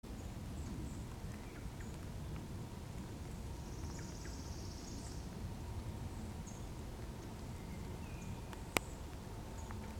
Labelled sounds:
Wood Warbler (Phylloscopus sibilatrix)
- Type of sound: song
- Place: Zvenigovsky District, Mari El Republic, Russian Federation
- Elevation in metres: 60
- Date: 2018-06-24 10:00